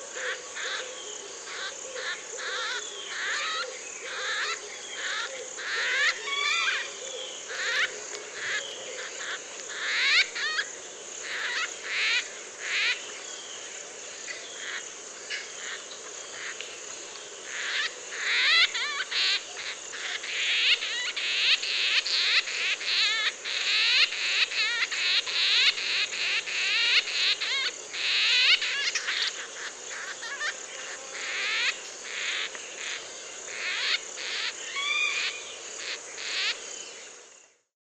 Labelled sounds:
White-fronted Bee-eater (Merops bullockoides)
- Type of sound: call